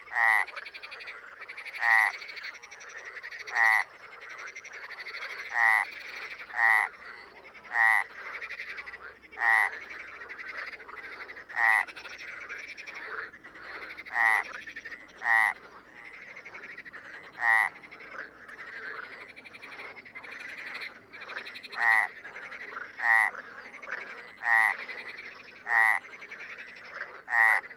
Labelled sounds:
Mediterranean Tree Frog (Hyla meridionalis)
- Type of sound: advertisement call